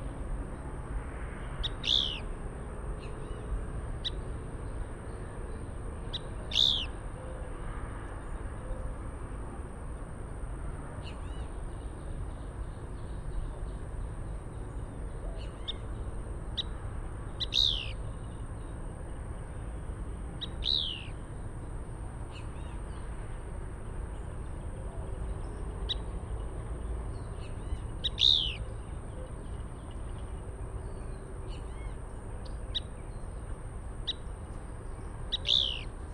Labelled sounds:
Couch's Kingbird (Tyrannus couchii)
- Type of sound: song